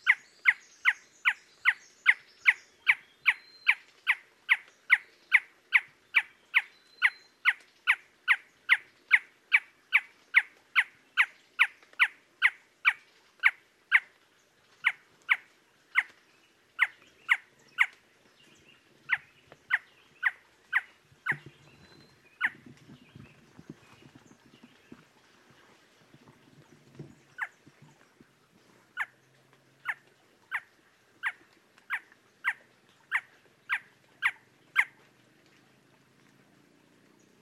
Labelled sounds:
Rufous-vented Tapaculo (Scytalopus femoralis)
- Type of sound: song